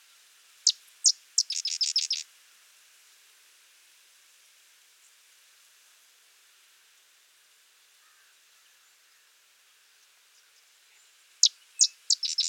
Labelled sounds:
Sedge Wren (Cistothorus stellaris)
- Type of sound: song